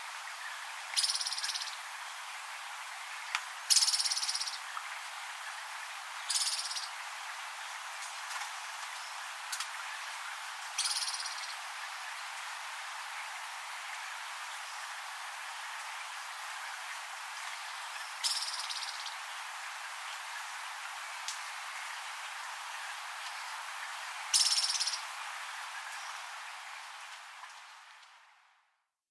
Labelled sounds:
Scaled Antbird (Drymophila squamata)
- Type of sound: call
- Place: Parque do Zizo, Sao Paulo State, Brazil
- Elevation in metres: 700
- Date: 2016-09-07 09:30